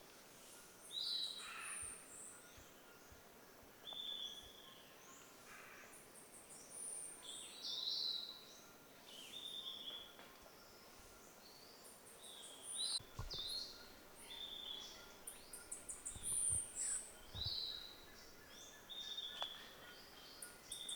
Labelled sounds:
Pectoral Sparrow (Arremon taciturnus)
- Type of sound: song
- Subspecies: axillaris
- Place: Finca La Fortuna, Vereda Caribabare, Tame, Arauca, Colombia
- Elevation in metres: 295
- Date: 2015-03-30 07:40
- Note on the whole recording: ID accurancy: 100%. Habitat: Second growth forest and Morichal. Distance to mic: 25 m. Tascam DR-100MKII, Sennheiser ME66. Reference: 150330_2224A